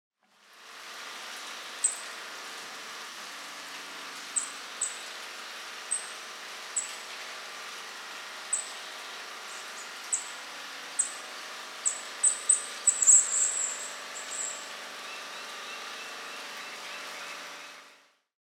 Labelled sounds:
Red-breasted Pygmy Parrot (Micropsitta bruijnii)
- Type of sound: call
- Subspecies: bruijnii
- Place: Mananda ridge, upper Hegigio R basin, Hela Prov, Papua New Guinea
- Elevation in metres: 1915
- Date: 2013-08-16 17:15